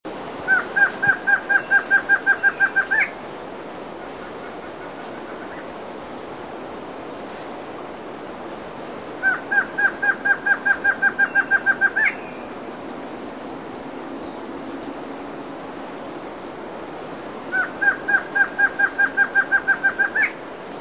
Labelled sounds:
Black-crowned Antshrike (Thamnophilus atrinucha)
- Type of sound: song
- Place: Tinalandia, Pichincha, Ecuador
- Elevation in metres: 700
- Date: 1990-07-17